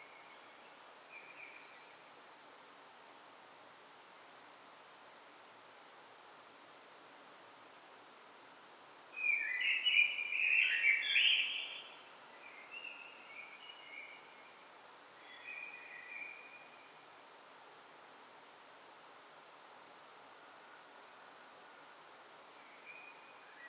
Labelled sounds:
Common Blackbird (Turdus merula)
- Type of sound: song